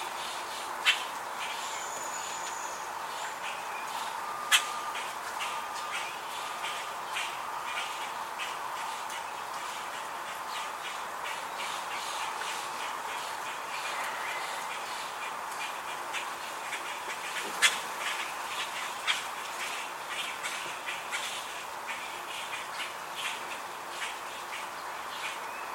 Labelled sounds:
Common Grackle (Quiscalus quiscula)
- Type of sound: flight call